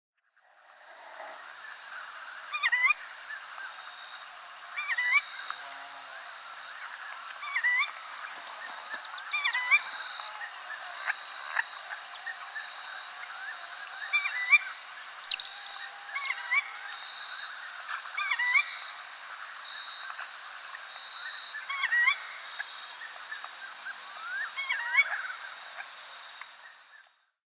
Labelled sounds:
Senegal Lapwing (Vanellus lugubris)
- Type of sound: call
- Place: Kasanka National Park, Northern Province, Zambia
- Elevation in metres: 1200
- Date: 2016-09-21 18:00
- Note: Call at dusk at the edge of a humid dambo. Originally a mystery bird but identified by Bram Piot